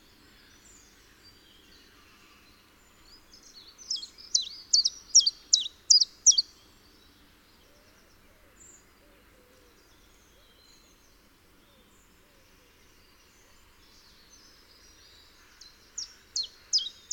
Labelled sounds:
Common Chiffchaff (Phylloscopus collybita)
- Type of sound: song